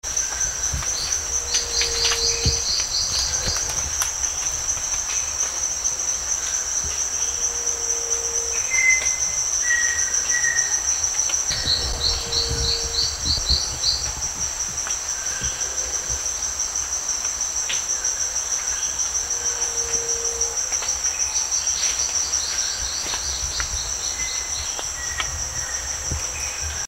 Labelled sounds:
Grey-chested Dove (Leptotila cassinii)
- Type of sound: call
- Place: Bosque del Rio Tigre Lodge, Osa Peninsula, Costa Rica
- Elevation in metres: 100
- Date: 2012-07-02
- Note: A few gaps cut out to eliminate some mic handling noise